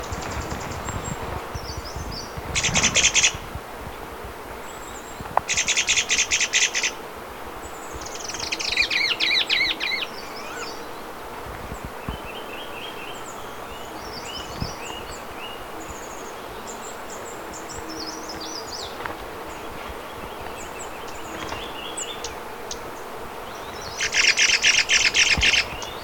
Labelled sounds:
Rufous Sibia (Heterophasia capistrata)
- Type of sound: call
- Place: Pulchowki Mountain, Kathmandu, Nepal
- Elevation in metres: 1500
- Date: 1999-03-09